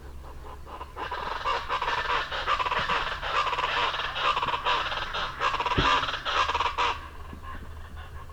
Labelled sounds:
West Mexican Chachalaca (Ortalis poliocephala)
- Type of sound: song
- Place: San José del Chilar, San Pedro Jaltepetongo, Oaxaca, Mexico
- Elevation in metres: 750
- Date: 2021-10-02 07:30